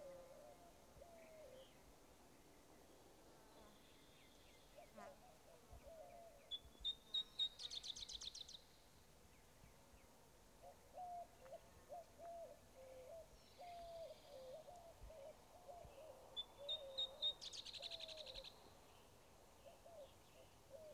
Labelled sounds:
Abert's Towhee (Melozone aberti)
- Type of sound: song